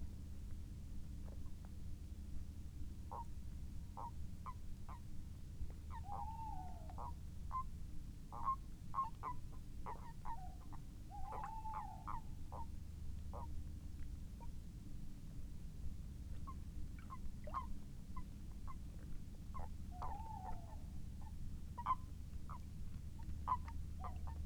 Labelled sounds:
Common Toad (Bufo bufo)
- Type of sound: advertisement call